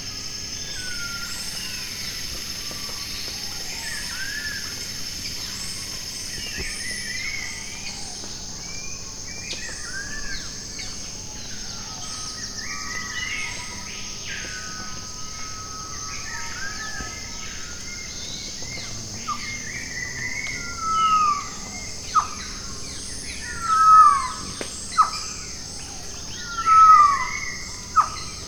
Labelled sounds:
Pavonine Quetzal (Pharomachrus pavoninus)
- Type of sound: song